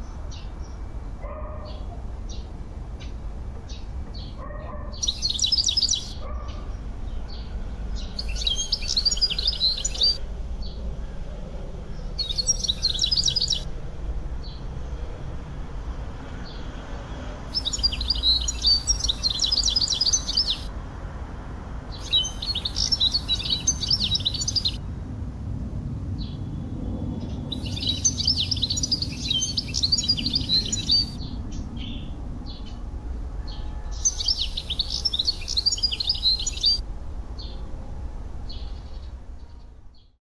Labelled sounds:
European Goldfinch (Carduelis carduelis)
- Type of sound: song